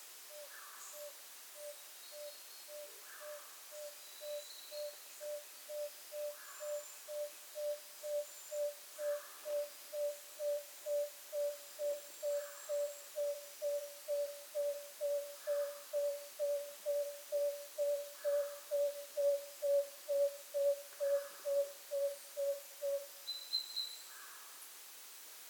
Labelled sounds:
Tawny-bellied Screech Owl (Megascops watsonii)
- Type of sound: song